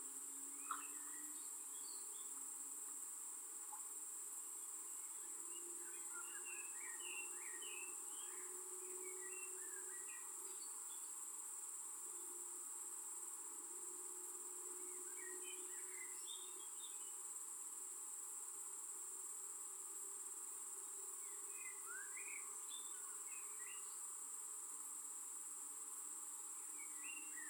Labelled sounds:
Common Blackbird (Turdus merula)
- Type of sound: song
- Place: Bobingen / Schwettinger -in Bayern, Germany
- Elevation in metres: 516
- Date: 2018-07-10